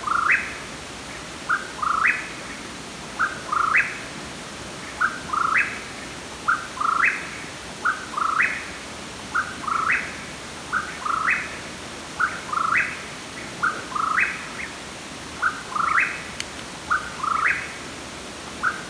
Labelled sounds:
Mexican Whip-poor-will (Antrostomus arizonae)
- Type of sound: song